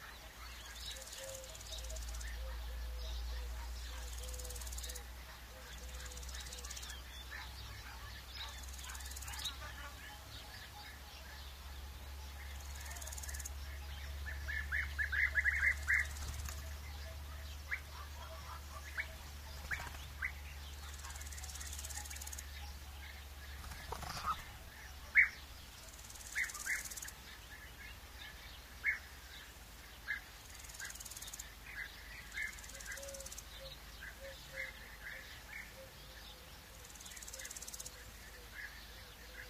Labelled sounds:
European Bee-eater (Merops apiaster)